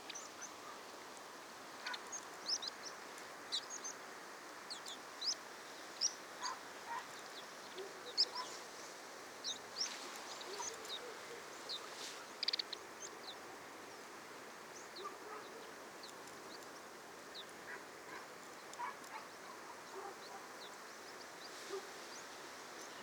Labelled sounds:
Lapland Longspur (Calcarius lapponicus)